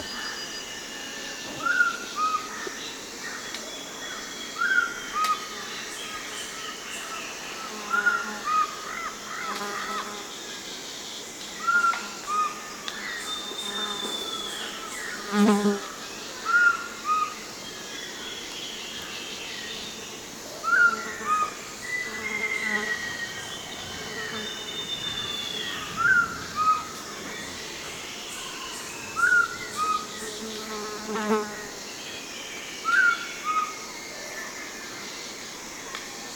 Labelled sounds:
Large-headed Flatbill (Ramphotrigon megacephalum)
- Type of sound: song
- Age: adult
- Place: Concessie Maderera, Nicolas Suarez, Departamento de Pando, Bolivia
- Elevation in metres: 320
- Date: 2021-10-12 06:25